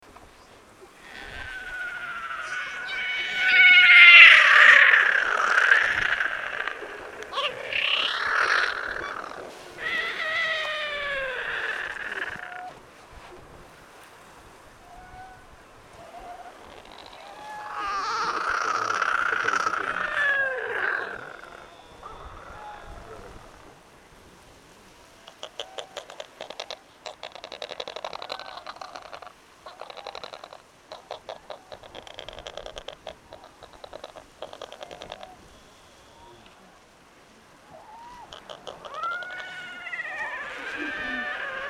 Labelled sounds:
Northern Giant Petrel (Macronectes halli)
- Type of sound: call
- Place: Prion Island, South Georgia, United Kingdom
- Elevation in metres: 0
- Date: 2015-02-13 16:00
- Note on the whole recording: natural vocalization; calls from the same pair as in XC254063